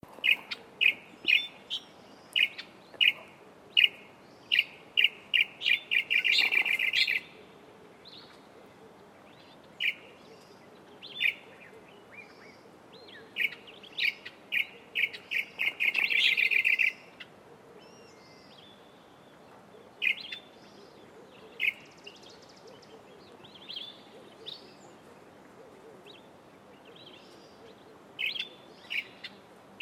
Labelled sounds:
Little Rush Warbler (Bradypterus baboecala)
- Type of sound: call
- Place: Port Alfred, Western District, Eastern Cape, South Africa
- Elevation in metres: 280
- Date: 2018-06-02 10:30